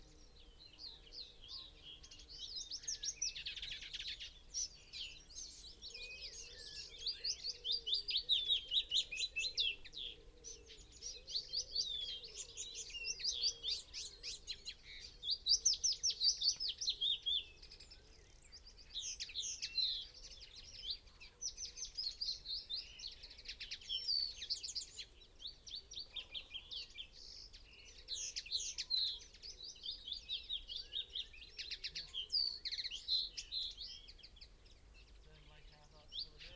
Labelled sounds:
Willow Warbler (Phylloscopus trochilus)
- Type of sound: call, song
- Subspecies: trochilus
- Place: Ryedale District, (near West Lutton), North Yorkshire, England, United Kingdom
- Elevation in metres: 100
- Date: 2020-04-11 06:22